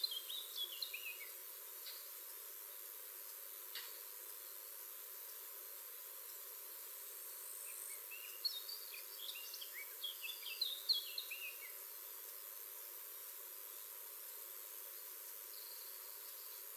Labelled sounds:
Eurasian Blackcap (Sylvia atricapilla)
- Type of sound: song